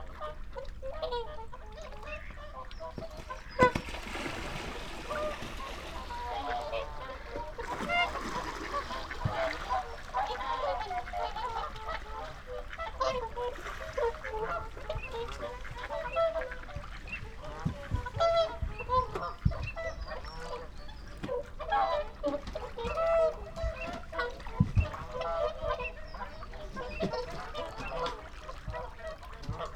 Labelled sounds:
Whooper Swan (Cygnus cygnus)